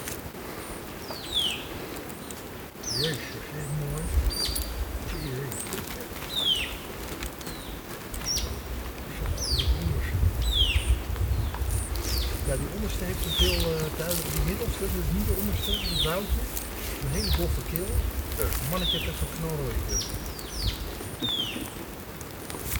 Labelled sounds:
White-capped Tanager (Sericossypha albocristata)
- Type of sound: call
- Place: Riosucio, Caldas, Colombia
- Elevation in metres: 2700
- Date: 2016-10-19 14:17
- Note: flock of 8